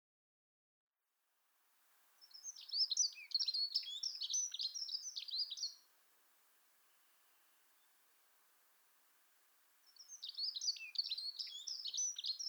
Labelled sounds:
Dunnock (Prunella modularis)
- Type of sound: song
- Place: Rotlia Stange, County of Hedmark, Norway
- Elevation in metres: 150
- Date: 2016-04-13 14:45